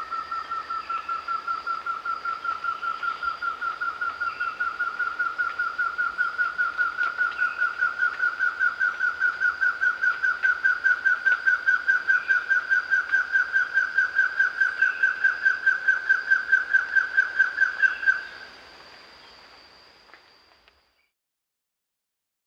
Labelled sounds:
Schwartz's Antthrush (Chamaeza turdina)
- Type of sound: song